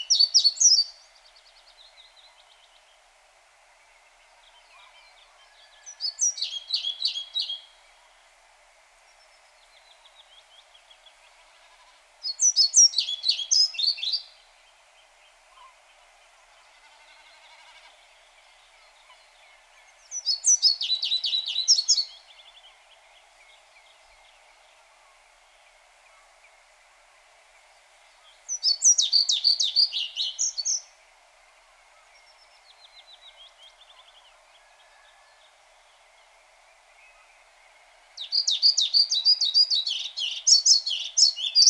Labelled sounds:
European Pied Flycatcher (Ficedula hypoleuca)